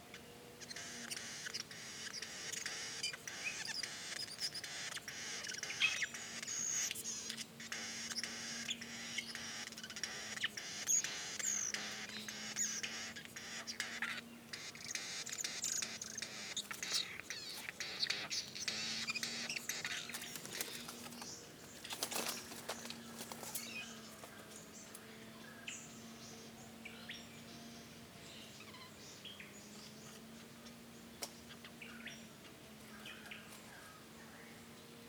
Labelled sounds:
Regent Bowerbird (Sericulus chrysocephalus)